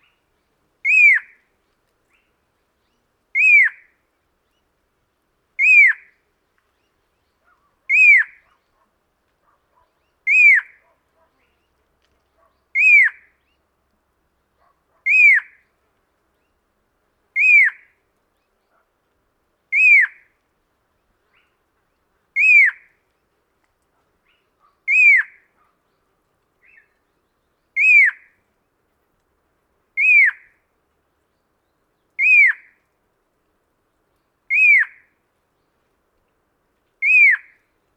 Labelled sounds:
Ocellated Tapaculo (Acropternis orthonyx)
- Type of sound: song